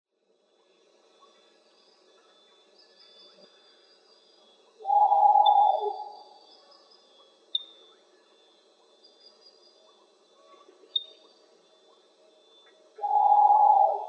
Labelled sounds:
Great Potoo (Nyctibius grandis)
- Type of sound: song
- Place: Tipishca Lodge, Madre de Dios, Peru
- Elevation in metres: 220
- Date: 2013-02-20 05:10